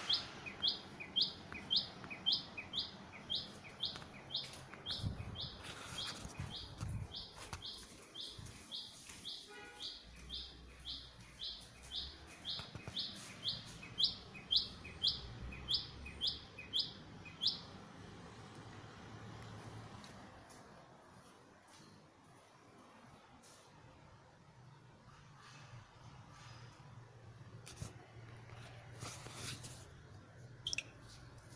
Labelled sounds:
Common Tailorbird (Orthotomus sutorius)